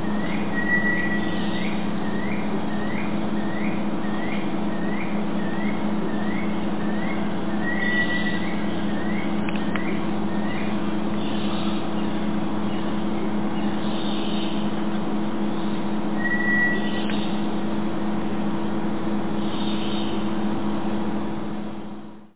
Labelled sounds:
Spotted Puffbird (Bucco tamatia)
- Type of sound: song